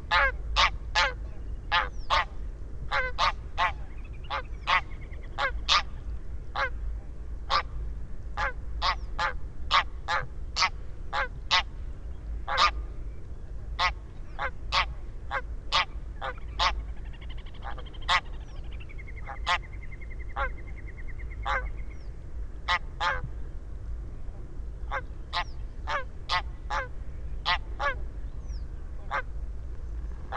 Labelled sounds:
Greylag Goose (Anser anser)
- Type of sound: flight call